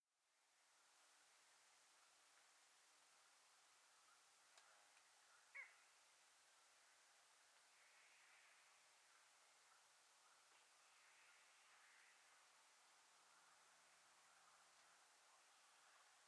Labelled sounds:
Little Bittern (Ixobrychus minutus)
- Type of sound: nocturnal flight call
- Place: Waltenheim, Haut-Rhin, Grand Est, France
- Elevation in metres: 280
- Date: 2020-06-09 02:13
- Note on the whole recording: Calls at 0:04 , 0:29 and 01:20 Recorded with Olympus LS-P4 and Primo EM-172 microphones Filters used : High-pass filter 1000 Hz -12dB, Fade in, Fade out